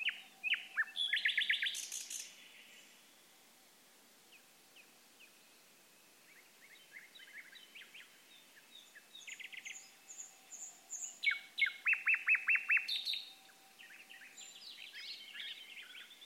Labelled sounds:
Common Nightingale (Luscinia megarhynchos)
- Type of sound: song